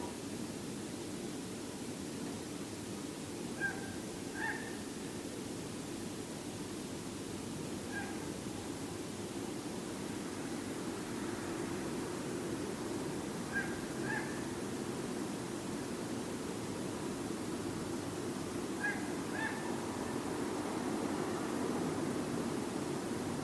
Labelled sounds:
Tawny Owl (Strix aluco)
- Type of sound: call